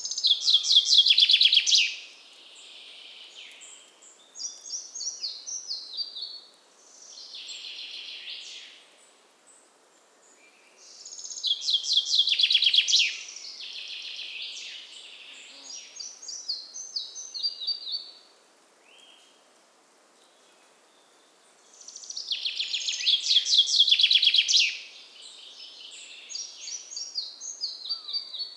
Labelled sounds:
Common Chaffinch (Fringilla coelebs)
- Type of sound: song